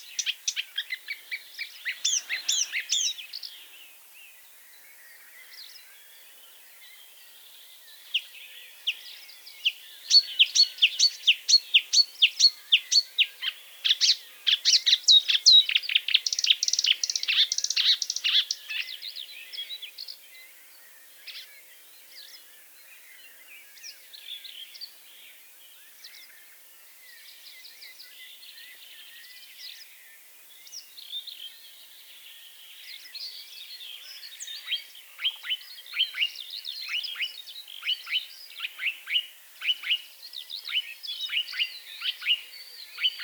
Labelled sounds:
Marsh Warbler (Acrocephalus palustris)